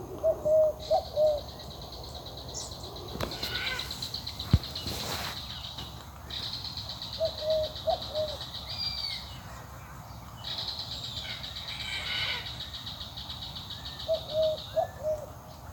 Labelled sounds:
Forest Kingfisher (Todiramphus macleayii)
- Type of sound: call
- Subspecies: macleayii
- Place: Moth Block (Casuarina Coastal Reserve Land Care Group) (near Tiwi), Darwin Municipality, Northern Territory, Australia
- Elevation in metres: 10
- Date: 2021-11-17 07:41